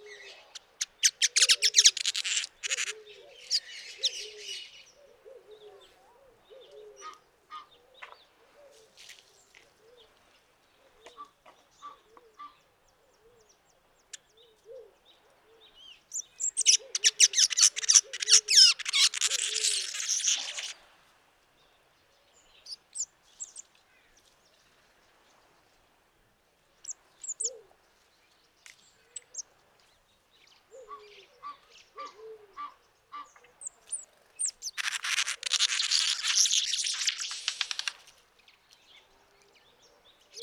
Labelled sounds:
Village Weaver (Ploceus cucullatus)